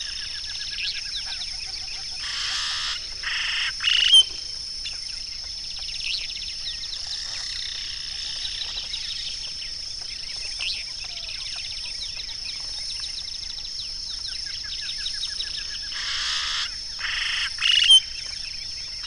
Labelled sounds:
Oriole Blackbird (Gymnomystax mexicanus)
- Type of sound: song
- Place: Canoabo area, Carabobo, Venezuela
- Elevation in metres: 200
- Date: 2002-08-10 06:00
- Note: ID certainty 100%. (Archiv. tape 160 side A track 21 seq. C)